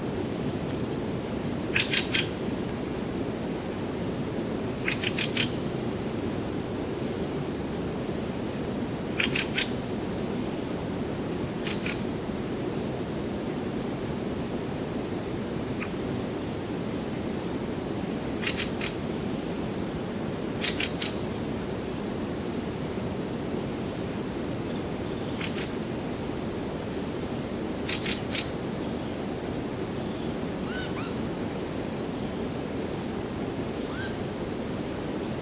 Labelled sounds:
Fieldfare (Turdus pilaris)
- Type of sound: call